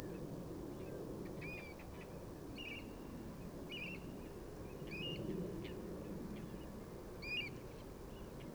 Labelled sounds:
European Golden Plover (Pluvialis apricaria)
- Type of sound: flight call
- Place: Tacumshin Lake (East End), County Wexford, Ireland
- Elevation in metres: 0
- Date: 2024-02-24 19:00
- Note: Excited call. Nocturnal